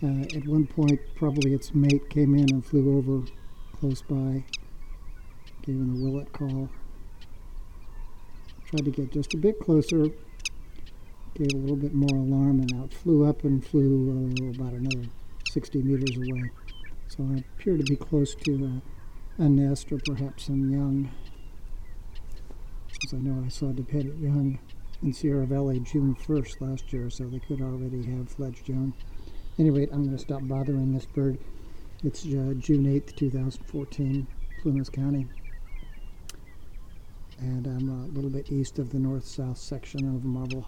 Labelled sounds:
Willet (Tringa semipalmata)